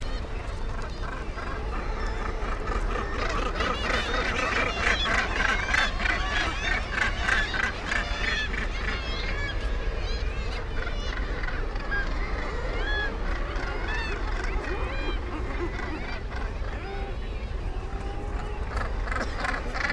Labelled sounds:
Northern Gannet (Morus bassanus)
- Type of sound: call
- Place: Schleswig-Holstein (near Helgoland), Schleswig-Holstein, Germany
- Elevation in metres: 20
- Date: 2017-06-14 19:30